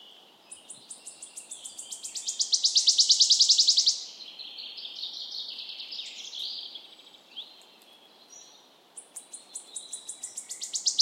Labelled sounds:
Wood Warbler (Phylloscopus sibilatrix)
- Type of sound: song